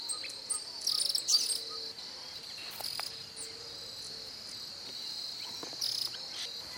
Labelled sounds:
Common Tody-Flycatcher (Todirostrum cinereum)
- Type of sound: call
- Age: adult
- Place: Caturaí-Goiás Rio dos peixes, Brazil
- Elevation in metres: 700
- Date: 2023-05-07 8:09
- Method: in the hand